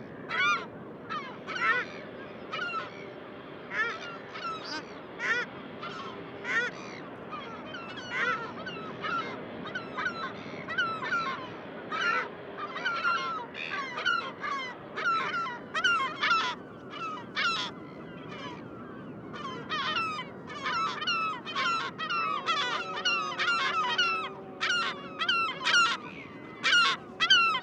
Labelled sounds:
Kelp Gull (Larus dominicanus)
- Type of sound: call